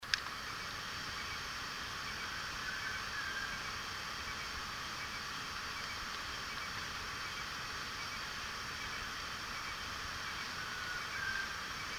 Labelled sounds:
Chestnut-crowned Antpitta (Grallaria ruficapilla)
- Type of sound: song
- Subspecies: nigrolineata
- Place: PN Sierra Nevada (La Mucuy), Merida, Venezuela
- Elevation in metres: 2330
- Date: 2000-02-19
- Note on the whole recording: Two distant birds